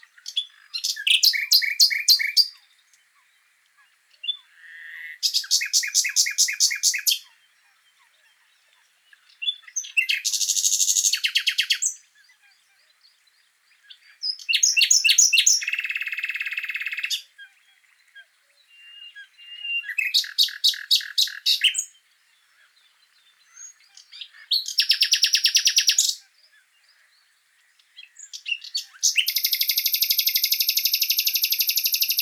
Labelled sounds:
Common Nightingale (Luscinia megarhynchos)
- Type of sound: song